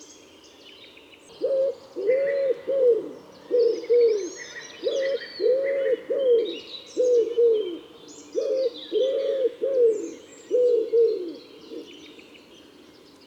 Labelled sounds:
Common Wood Pigeon (Columba palumbus)
- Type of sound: song
- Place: Penderi, Valles pagasts, Latvia
- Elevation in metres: 40
- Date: 2006-04-15 20:05